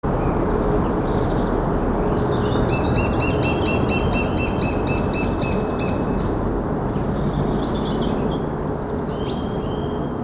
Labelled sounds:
Lesser Spotted Woodpecker (Dryobates minor)
- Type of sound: call, song
- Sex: male
- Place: Cheboksary, gorod Cheboksary, Chuvash Republic, Russian Federation
- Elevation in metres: 160
- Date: 2019-09-02 06:30